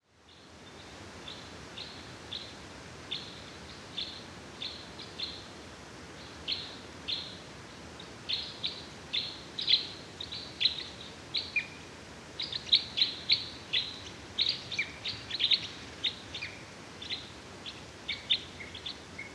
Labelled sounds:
Red Crossbill (Loxia curvirostra)
- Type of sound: flight call
- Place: Stor-Bränntjärnmyran, Vindeln Municipality, Västerbottens län, Sweden
- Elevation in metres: 220
- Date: 2023-09-27 11:30